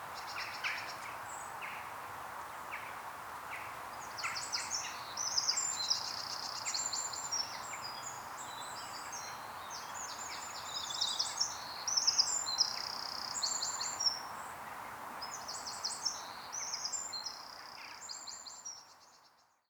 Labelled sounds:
Eurasian Wren (Troglodytes troglodytes)